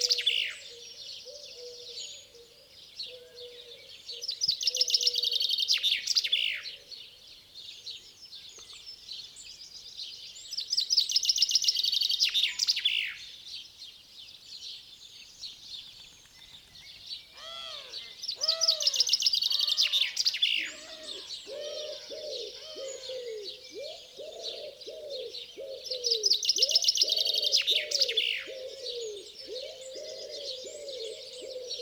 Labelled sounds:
Common Chaffinch (Fringilla coelebs)
- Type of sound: song